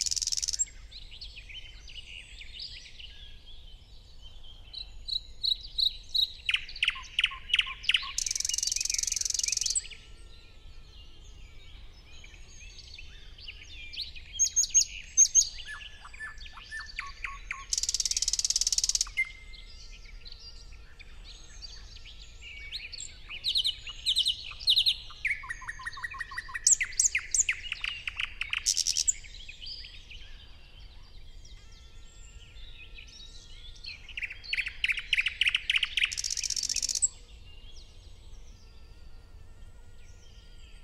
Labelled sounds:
Thrush Nightingale (Luscinia luscinia)
- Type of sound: song